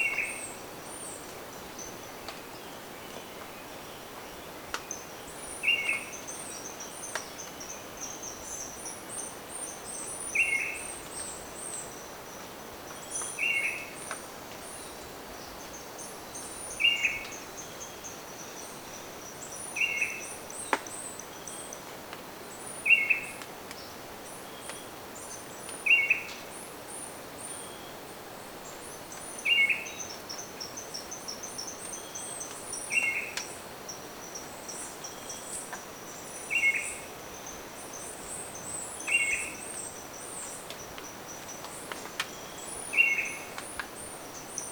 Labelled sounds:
Grey-breasted Wood Wren (Henicorhina leucophrys)
- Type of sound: call